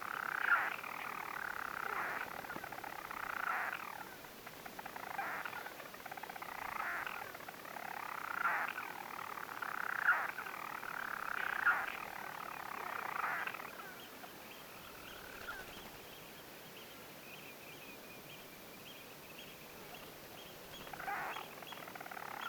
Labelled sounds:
European Storm Petrel (Hydrobates pelagicus)
- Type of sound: call